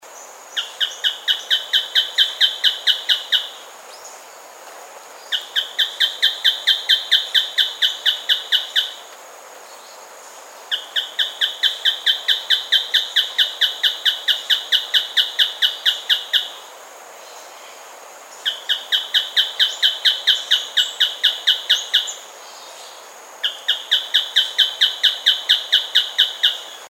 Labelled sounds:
Western Woodhaunter (Automolus virgatus)
- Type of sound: song
- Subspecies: assimilis
- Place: Rio Silanche, Pedro Vicente Maldonado, Pichincha, Ecuador
- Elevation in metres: 400
- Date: 2002-03-11 10:00